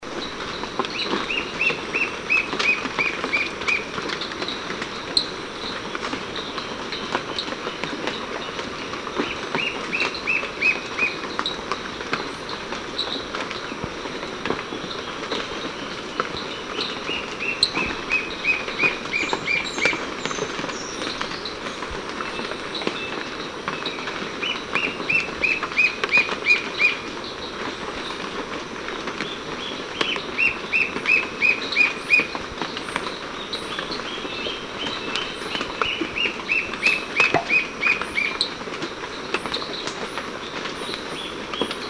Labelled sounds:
White-flanked Antwren (Myrmotherula axillaris)
- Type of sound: song
- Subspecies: albigula
- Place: Pichincha: Río Guaycuyacu, Ecuador
- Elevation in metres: 700
- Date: 1991-08-26